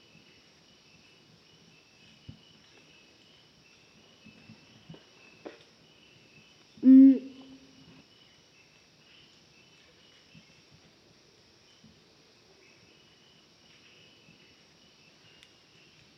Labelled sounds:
Vermiculated Fishing Owl (Scotopelia bouvieri)
- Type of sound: song